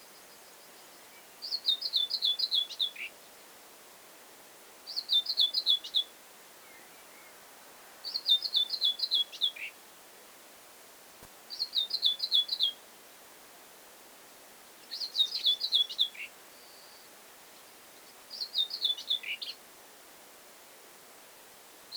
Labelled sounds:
Common Whitethroat (Curruca communis)
- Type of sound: song